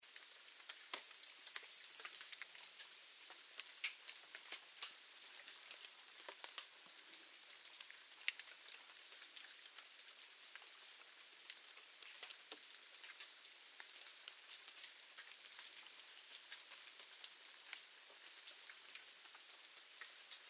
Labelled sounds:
Green-and-black Fruiteater (Pipreola riefferii)
- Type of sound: song
- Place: Montezuma Peak Road, Pueblo Rico, Risaralda, W Andes - Tatama National Park, Colombia
- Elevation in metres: 2400
- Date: 2012-04-22 08:50
- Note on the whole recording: Montane forest. Not seen. Tentatively identified by comparison with XC13941 and 56495. P. granadensis was photographed at Finca Montezuma (1375m) two days later. 21/08/2014 Correct ID given by Dušan M. Brinkhuizen